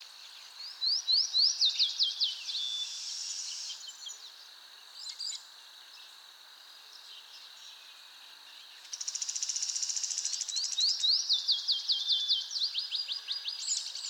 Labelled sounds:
Cinnamon-rumped Seedeater (Sporophila torqueola)
- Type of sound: song
- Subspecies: torqueola
- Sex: male
- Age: adult
- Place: Parque Estatal Sierra Morelos, Toluca de Lerdo, Toluca, Estado de México, Mexico
- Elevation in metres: 2700
- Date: 2022-07-12 08:27